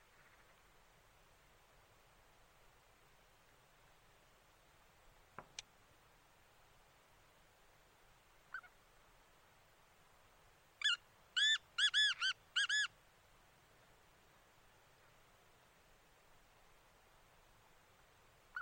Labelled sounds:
Black Francolin (Francolinus francolinus)